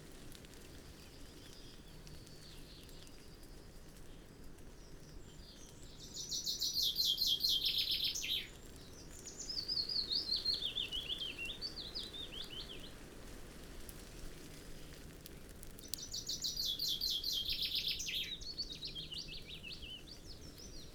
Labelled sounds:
Willow Warbler (Phylloscopus trochilus)
- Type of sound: song